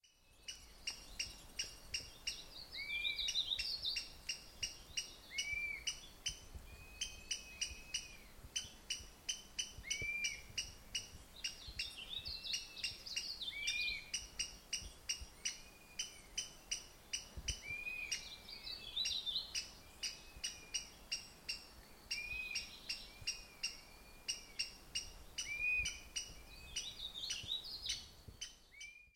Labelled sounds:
Scale-crested Pygmy Tyrant (Lophotriccus pileatus)
- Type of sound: call
- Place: Pichincha, Ecuador
- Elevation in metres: 1700
- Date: 2016-07-23 09:30
- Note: Adult and juvenile on roadside and crossing; adult calling from nearby bushes